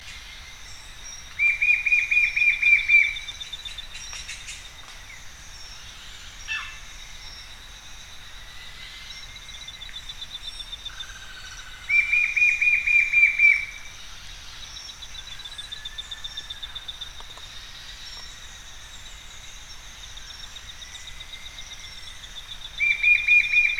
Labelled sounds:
White-shouldered Fire-eye (Pyriglena leucoptera)
- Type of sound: song
- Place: Boa Nova humid area, Bahia, Brazil
- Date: 2004-02-06 07:00
- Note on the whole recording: ID certainty 100%. (Archiv. tape 308 side B track 31 seq. A)